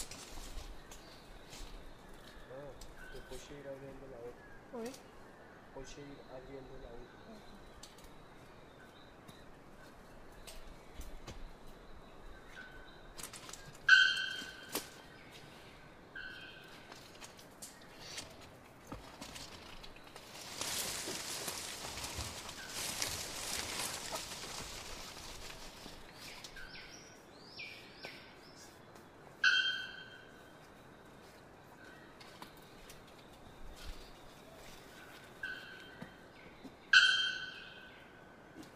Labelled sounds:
Bare-throated Bellbird (Procnias nudicollis)
- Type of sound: song